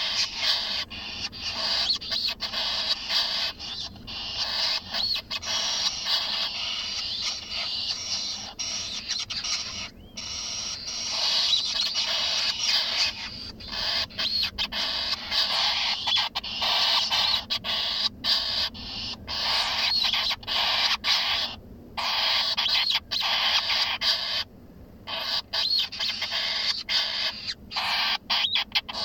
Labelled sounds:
Wedge-rumped Storm Petrel (Hydrobates tethys)